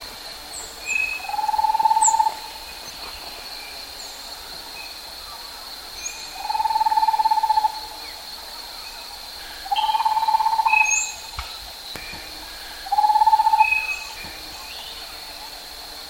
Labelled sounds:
Golden-whiskered Barbet (Psilopogon chrysopogon)
- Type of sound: call
- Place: Bakalalan, Sarawak, Borneo, Malaysia
- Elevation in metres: 1200
- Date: 2014-11-04 15:30
- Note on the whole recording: Thought this might be Yellow-crowned as it is a bit high pitched for Golden-faced but it doesn't continue with the accelerated calls